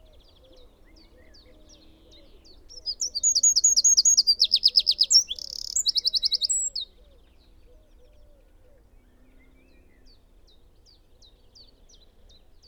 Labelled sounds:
Eurasian Wren (Troglodytes troglodytes)
- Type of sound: song
- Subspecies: troglodytes
- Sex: male
- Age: adult
- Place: Ryedale District (near Helperthorpe), North Yorkshire, England, United Kingdom
- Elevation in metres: 80
- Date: 2021-04-22 08:10
- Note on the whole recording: Wren song ... dpa 4060s in parabolic to MixPre3 ... not edited ... background noise ... voice ... footsteps